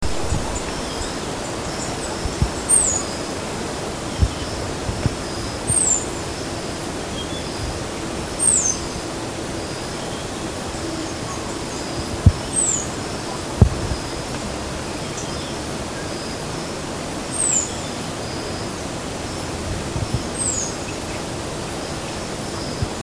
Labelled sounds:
Purplish-mantled Tanager (Iridosornis porphyrocephalus)
- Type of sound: song
- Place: Chilma Alto, 15km NW Tufino, Carchi, Ecuador
- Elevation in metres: 2350
- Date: 2003-03-03 09:30
- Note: a pair seen well